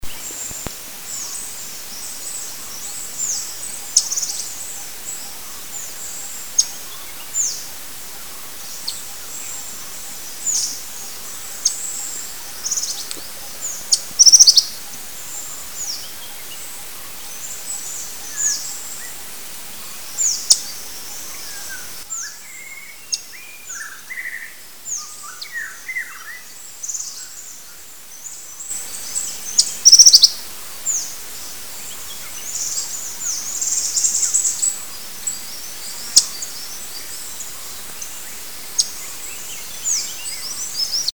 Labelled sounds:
Bar-winged Flycatcher-shrike (Hemipus picatus)
- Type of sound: call
- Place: Chandreshwar Hill (near Mulem), South Goa, Goa, India
- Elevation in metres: 220
- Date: 2016-01-01 07:30